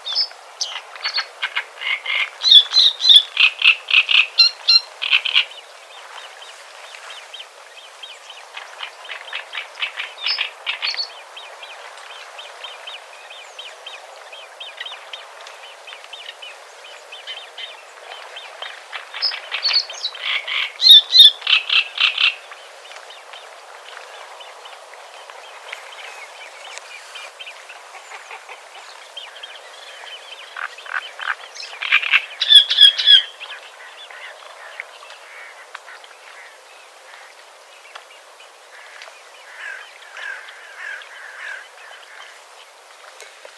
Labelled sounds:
Great Reed Warbler (Acrocephalus arundinaceus)
- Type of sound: song